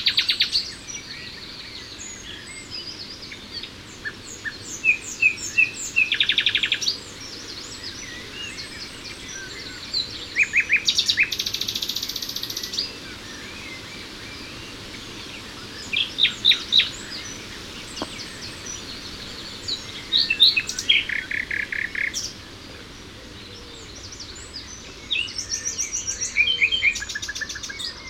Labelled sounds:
Common Nightingale (Luscinia megarhynchos)
- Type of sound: song